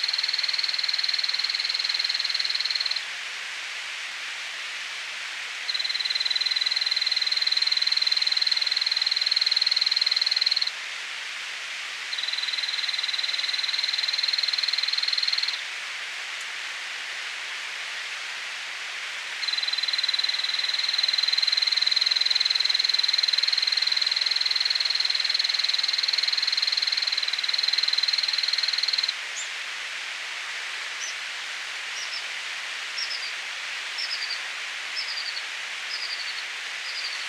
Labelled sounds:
Trilling Tapaculo (Scytalopus parvirostris)